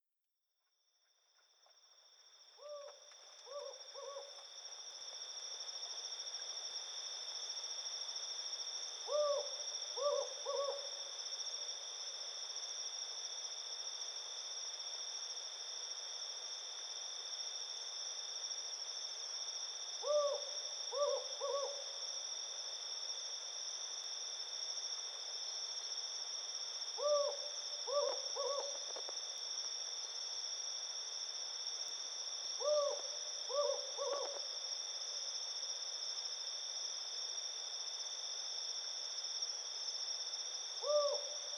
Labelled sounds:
Desert Owl (Strix hadorami)
- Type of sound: song
- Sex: male
- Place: Oman, Wadi Al Maghsayl
- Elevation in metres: 60
- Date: 2019-02-26 21:53